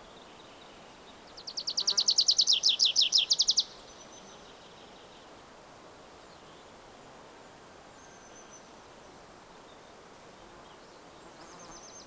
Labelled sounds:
Tree Pipit (Anthus trivialis)
- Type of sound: song